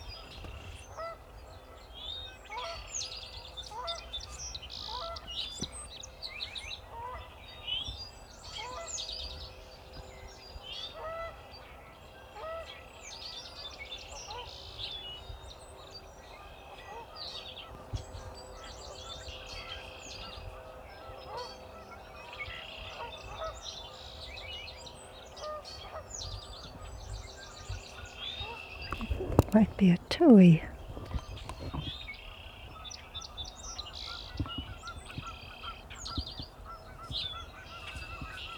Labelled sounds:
Eastern Towhee (Pipilo erythrophthalmus)
- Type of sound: song